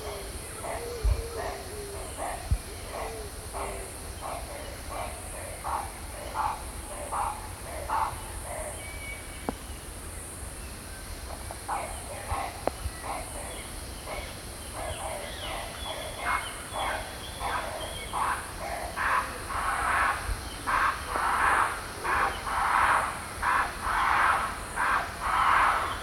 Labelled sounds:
Buff-headed Coucal (Centropus milo)
- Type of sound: call